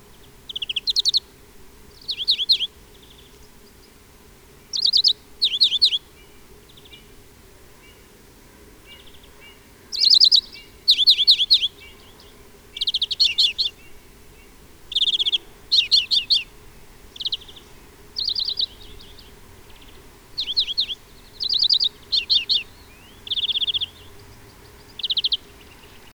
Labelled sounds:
European Greenfinch (Chloris chloris)
- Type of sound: song